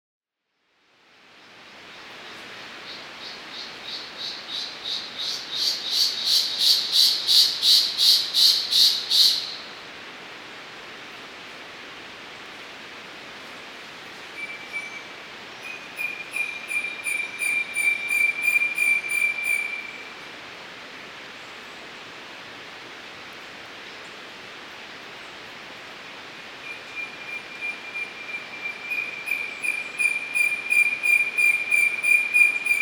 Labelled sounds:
Rufous Scrubbird (Atrichornis rufescens)
- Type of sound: song
- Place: Border Ranges National Park (near Border Ranges), New South Wales, Australia
- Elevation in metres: 800
- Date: 2013-07-09 09:30